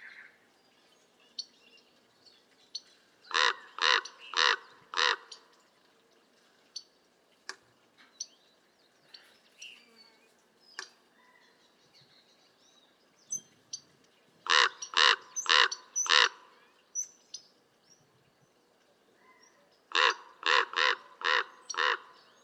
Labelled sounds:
Northern Raven (Corvus corax)
- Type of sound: call